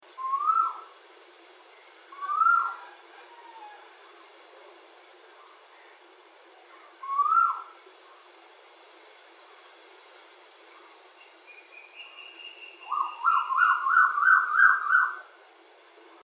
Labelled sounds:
Asian Koel (Eudynamys scolopaceus)
- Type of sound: call, song
- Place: Aldona, North Goa, Goa, India
- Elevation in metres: 0
- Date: 2012-04-20 15:59